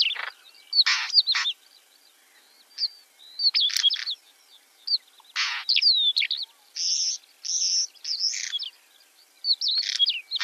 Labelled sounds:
Northern Wheatear (Oenanthe oenanthe)
- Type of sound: song